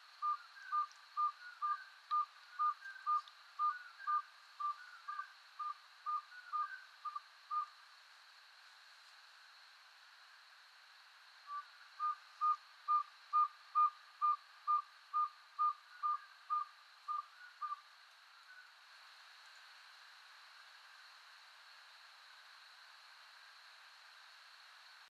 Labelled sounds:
Northern Saw-whet Owl (Aegolius acadicus)
- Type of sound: song